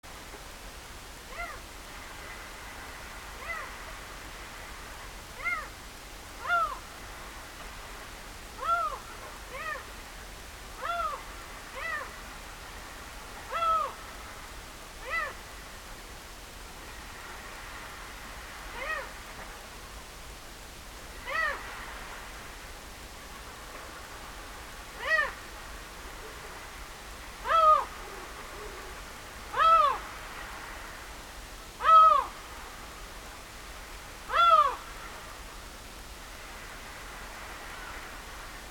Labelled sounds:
Black-tailed Gull (Larus crassirostris)
- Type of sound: call, flight call
- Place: Khasanskiy rayon, Primorskiy kray, Russian Federation
- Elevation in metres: 30
- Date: 2016-04-27 09:00